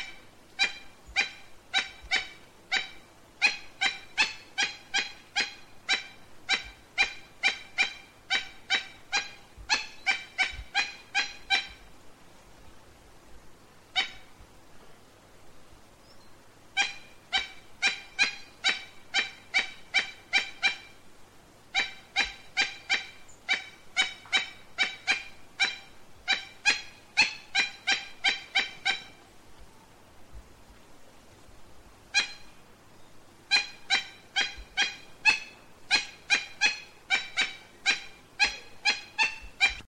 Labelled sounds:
Grey-breasted Mountain Toucan (Andigena hypoglauca)
- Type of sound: call